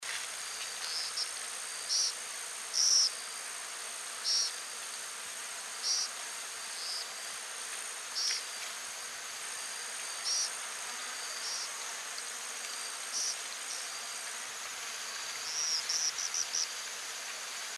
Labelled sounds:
Neotropical Palm Swift (Tachornis squamata)
- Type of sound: call, song
- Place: Rio Sucuriú, Três Lagoas, Mato Grosso do Sul, Brazil
- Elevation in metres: 290
- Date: 2019-07-22 9:06
- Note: DCB 763-12a